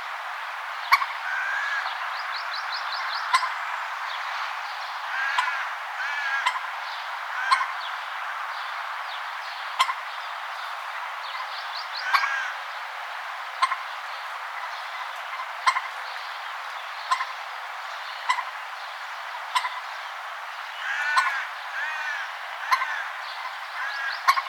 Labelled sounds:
Common Moorhen (Gallinula chloropus)
- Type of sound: call